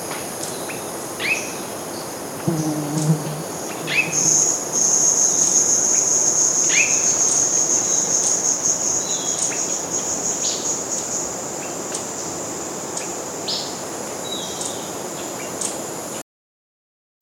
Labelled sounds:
Blue-rumped Manakin (Lepidothrix isidorei)